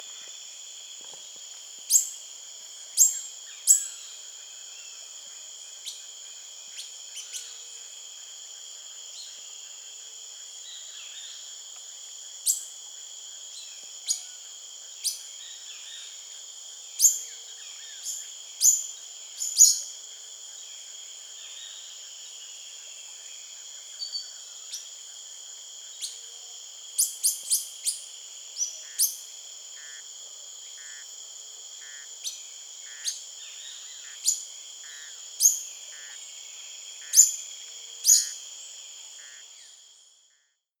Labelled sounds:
Yellow-olive Flatbill (Tolmomyias sulphurescens)
- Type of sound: song
- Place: Reserva Natural Palmarí, Rio Javarí, AM, Brazil
- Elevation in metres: 80
- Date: 2020-10-12 08:00